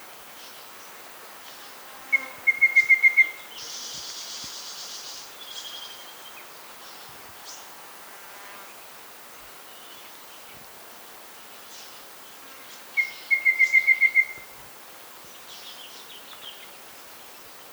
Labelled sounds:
Golden Babbler (Cyanoderma chrysaeum)
- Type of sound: song
- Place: KM21, Doi Angkhang, Chiang Mai, Thailand
- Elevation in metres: 1800
- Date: 2014-02-28 16:30
- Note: One on evergreen forest slope with bamboo, below km 21, northeast of Ban Luang